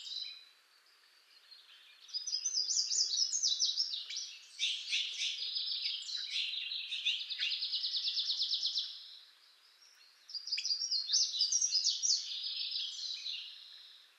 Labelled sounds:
Red-faced Warbler (Cardellina rubrifrons)
- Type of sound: song